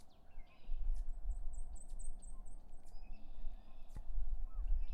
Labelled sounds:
Blackpoll Warbler (Setophaga striata)
- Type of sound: song
- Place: Rotary Centennial Park (near Yellowknife), Fort Smith Region, Northwest Territories, Canada
- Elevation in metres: 160
- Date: 2019-05-26 10:30